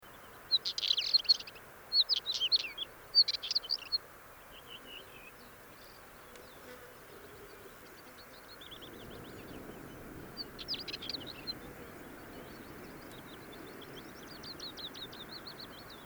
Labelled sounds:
Northern Wheatear (Oenanthe oenanthe)
- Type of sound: imitation, song, mimicry/imitation
- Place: Folldal kommune, Innlandet, Norway
- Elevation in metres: 1000
- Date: 2021-06-09 10:43